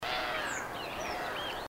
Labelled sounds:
Eurasian Collared Dove (Streptopelia decaocto)
- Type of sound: call
- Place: Blackness, Falkirk, Scotland, United Kingdom
- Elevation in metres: 0
- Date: 2013-05-11 07:00
- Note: Given in flight from one tree to another